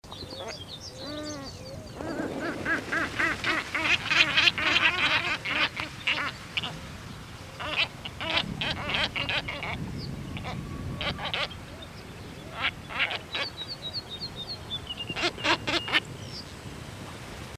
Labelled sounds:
White-faced Ibis (Plegadis chihi)
- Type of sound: flight call
- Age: adult
- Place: Mostardas, State of Rio Grande do Sul, Brazil
- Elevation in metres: 10
- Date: 2019-11-22 06:30